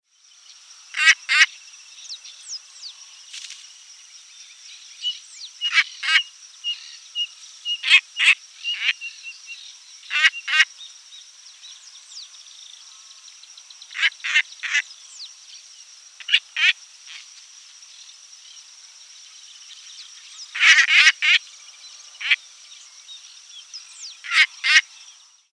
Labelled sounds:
White-faced Ibis (Plegadis chihi)
- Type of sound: song
- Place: Paraje Ecilda Paulier, San Jose, Uruguay
- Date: 2004-01-21